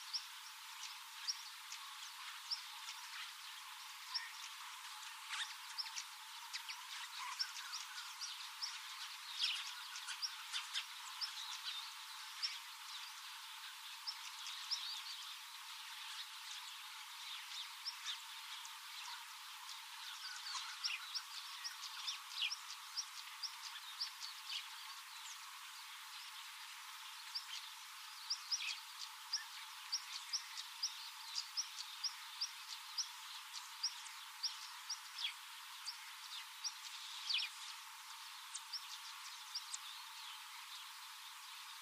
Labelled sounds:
European Stonechat (Saxicola rubicola)